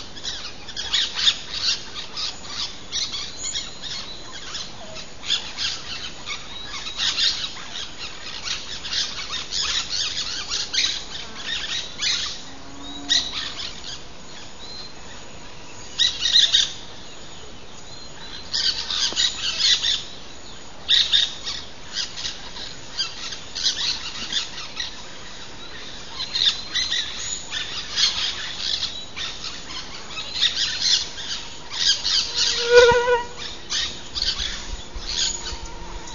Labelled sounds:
Olive-throated Parakeet (Eupsittula nana)
- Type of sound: song